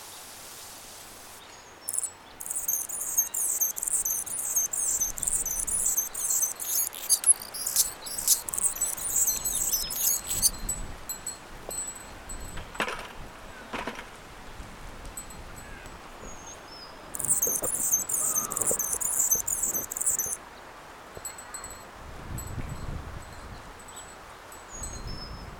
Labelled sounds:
Anna's Hummingbird (Calypte anna)
- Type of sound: song
- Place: Fort Mason Community Garden, San Francisco, United States
- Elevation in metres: 20
- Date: 2023-04-14 09:30